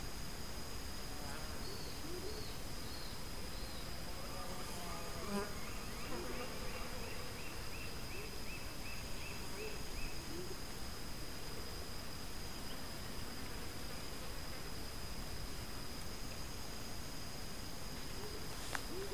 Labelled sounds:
Rusty-breasted Nunlet (Nonnula rubecula)
- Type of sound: song
- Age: adult
- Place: Fazenda São Miguel, Itajá, Goiás, Brazil
- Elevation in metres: 550
- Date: 2024-01-19 5:59
- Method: in the hand